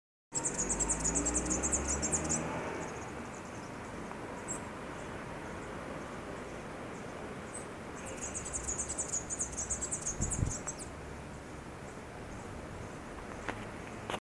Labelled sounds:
Cinereous Conebill (Conirostrum cinereum)
- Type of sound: song
- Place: Quito, Distrito Metropolitano de Quito, Pichincha, Ecuador
- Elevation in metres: 2800
- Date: 2015-02-13 09:00